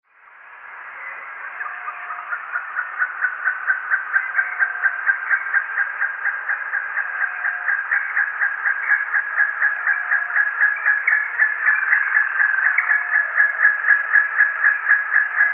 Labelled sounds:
Grey-headed Kite (Leptodon cayanensis)
- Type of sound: song
- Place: Kuriy, Alto Parana, Paraguay
- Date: 2000-09-26